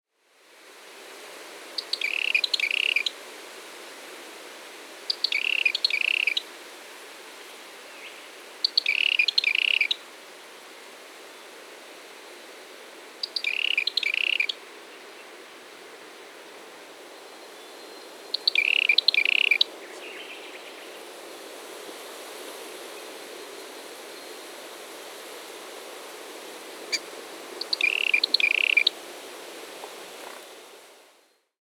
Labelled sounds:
Red-capped Robin (Petroica goodenovii)
- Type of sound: song
- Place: Nombinnie Nature Reserve, New South Wales, Australia
- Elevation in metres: 160
- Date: 2021-10-08 09:30